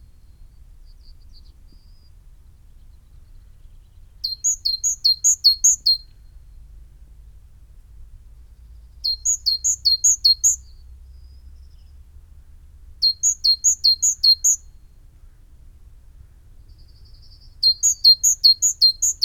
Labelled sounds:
Great Tit (Parus major)
- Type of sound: song